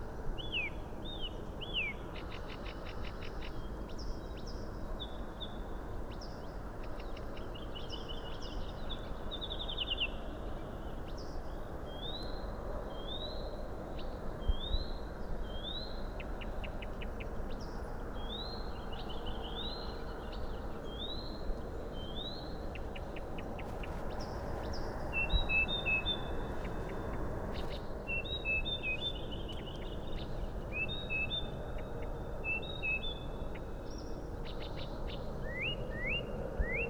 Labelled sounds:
Blyth's Reed Warbler (Acrocephalus dumetorum)
- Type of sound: song